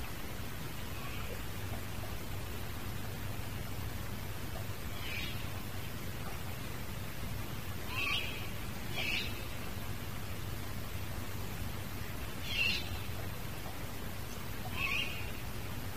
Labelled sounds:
Great Horned Owl (Bubo virginianus)
- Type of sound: call